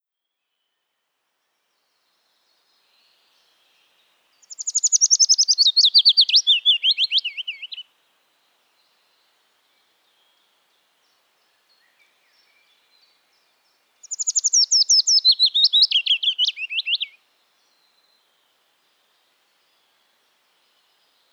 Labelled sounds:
Willow Warbler (Phylloscopus trochilus)
- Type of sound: song
- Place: Mustanina, Narva-Jõesuu City, Ida-Viru maakond, Estonia
- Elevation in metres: 40
- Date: 2021-05-25 10:00